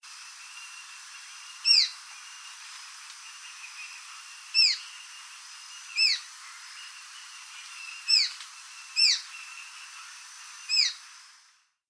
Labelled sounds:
Silvery-flanked Antwren (Myrmotherula luctuosa)
- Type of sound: call
- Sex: female
- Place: Reserva Ecológica de Guapi Açu (REGUA), RJ, Brazil
- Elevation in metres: 30
- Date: 2015-08-22 10:30